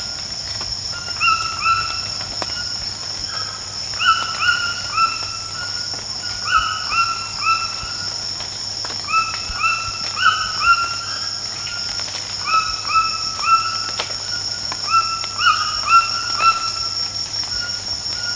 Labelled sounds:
White-throated Toucan (Ramphastos tucanus)
- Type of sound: call
- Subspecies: cuvieri
- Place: Cocha Cashu Biological Station, Manu National Park, Peru
- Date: 2001-09-21
- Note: series of calls by pair. Habitat: Evergreen lowland forest, Flood plain forest. Ref: CC9A190